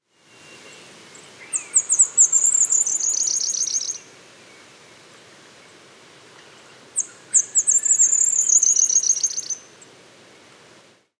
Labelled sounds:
Blue-breasted Fairywren (Malurus pulcherrimus)
- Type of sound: song
- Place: Tomingley Rd, Dryandra Woodland, Western Australia, Australia
- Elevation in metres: 340
- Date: 2017-07-25 08:00